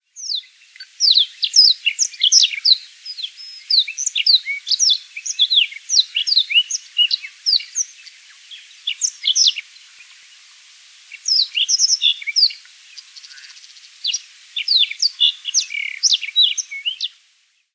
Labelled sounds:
Black-throated Canary (Crithagra atrogularis)
- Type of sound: song
- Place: Klerksdorp, Southern DC, North West, South Africa
- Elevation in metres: 1400
- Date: 2019-05-10 07:00
- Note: Bird singing before sunrise